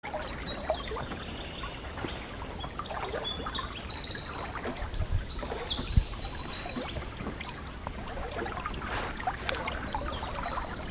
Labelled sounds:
Eurasian Wren (Troglodytes troglodytes)
- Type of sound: song
- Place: Yuksary, Kilemarskiy rayon, Respublika Mariy El, Russian Federation
- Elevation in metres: 100
- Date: 2017-04-28 14:00